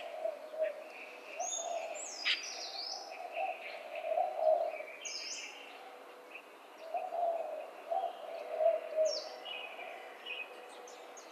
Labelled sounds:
Yellow-browed Warbler (Phylloscopus inornatus)